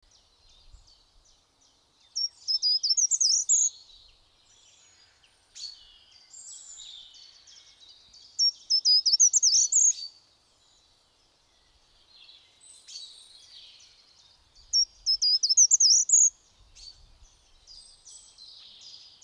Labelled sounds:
Short-toed Treecreeper (Certhia brachydactyla)
- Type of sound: song
- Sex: male
- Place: Forêt Domaniale d'Ermenonville (near Fontaine-Chaalis), Oise, Picardy, France
- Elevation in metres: 80
- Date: 1993-04-11 09:30